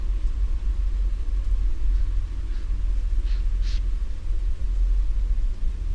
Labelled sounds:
Common Snipe (Gallinago gallinago)
- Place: Great Britain, North Yorkshire, England, United Kingdom
- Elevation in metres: 30
- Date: 2020-08-28 01:00